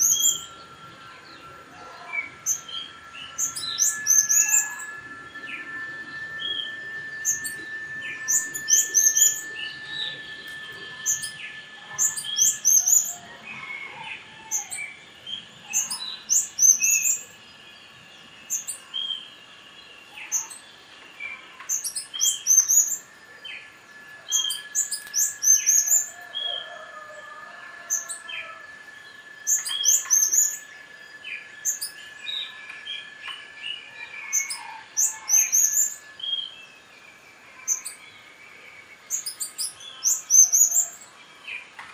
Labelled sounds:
Crowned Slaty Flycatcher (Griseotyrannus aurantioatrocristatus)
- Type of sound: song